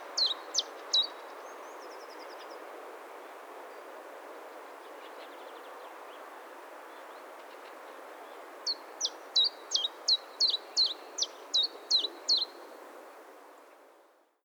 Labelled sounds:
Common Chiffchaff (Phylloscopus collybita)
- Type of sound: song